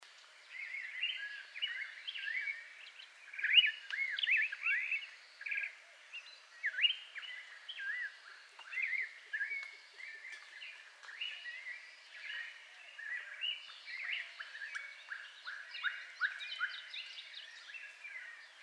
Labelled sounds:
Rufous-backed Thrush (Turdus rufopalliatus)
- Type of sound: song
- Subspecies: rufopalliatus
- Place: Cañón Cieneguilla, Alamos, Sonora, MX, Mexico
- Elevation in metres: 400
- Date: 2018-07-22 05:09